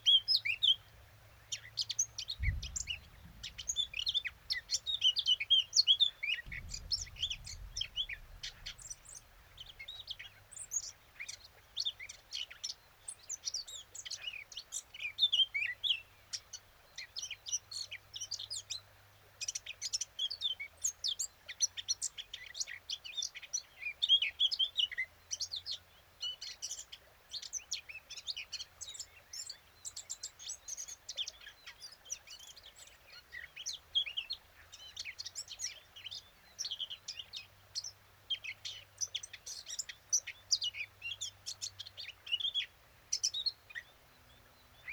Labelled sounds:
Eurasian Blackcap (Sylvia atricapilla)
- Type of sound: song